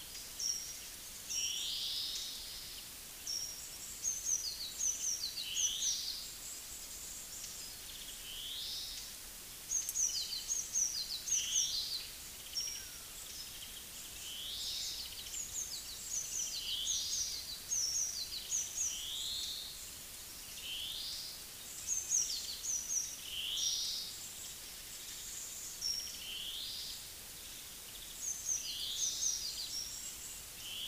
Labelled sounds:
Eurasian Blue Tit (Cyanistes caeruleus)
- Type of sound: song